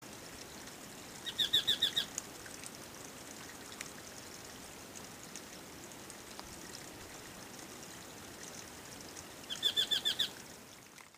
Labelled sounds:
Paramo Tapaculo (Scytalopus opacus)
- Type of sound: song
- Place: Murillo, Tolima, Colombia
- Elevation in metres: 3600
- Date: 2013-05-16 17:30